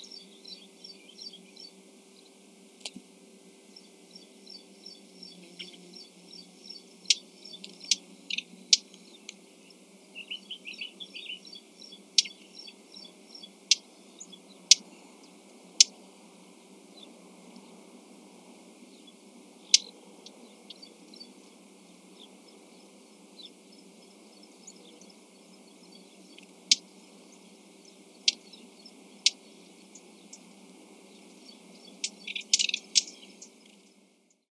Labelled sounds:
Lesser Whitethroat (Curruca curruca)
- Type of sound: call